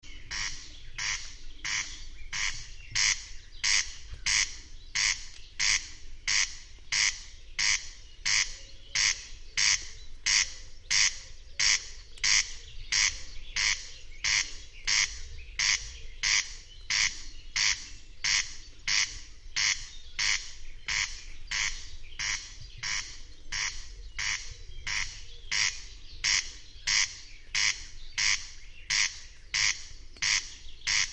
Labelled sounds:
Corn Crake (Crex crex)
- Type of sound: song
- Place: Uppsala, Uppsala län, Sweden
- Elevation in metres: 40
- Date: 2015-07-01 03:30